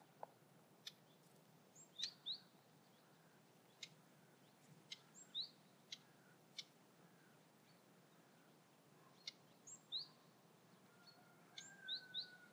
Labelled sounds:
Eastern Olivaceous Warbler (Iduna pallida)
- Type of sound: call
- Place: Dahme-Spreewald (near Heidesee), Brandenburg, Germany
- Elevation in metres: 40
- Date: 2020-09-27 07:16